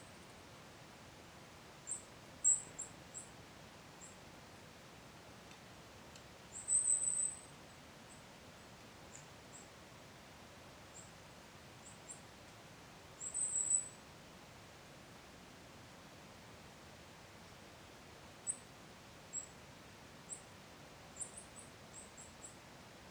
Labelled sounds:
Goldcrest (Regulus regulus)
- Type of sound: call